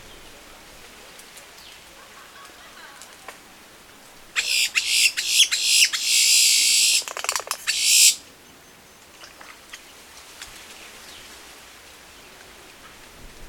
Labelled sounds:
Boat-tailed Grackle (Quiscalus major)
- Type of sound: song